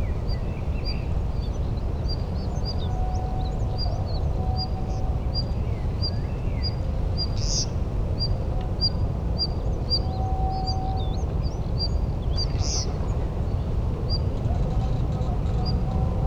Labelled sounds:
Moussier's Redstart (Phoenicurus moussieri)
- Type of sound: call
- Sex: male
- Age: adult
- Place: Massa, Chtouka Ait Baha Province, Souss-Massa, Morocco
- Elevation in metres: 40
- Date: 2024-03-03 13:30
- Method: in the hand